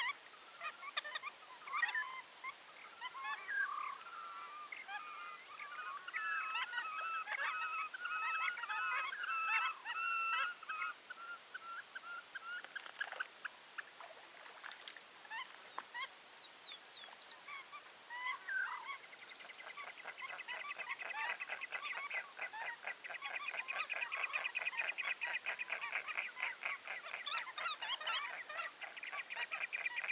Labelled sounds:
Hooded Grebe (Podiceps gallardoi)